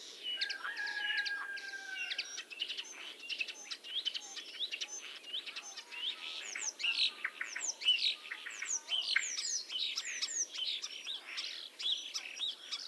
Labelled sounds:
Common Starling (Sturnus vulgaris)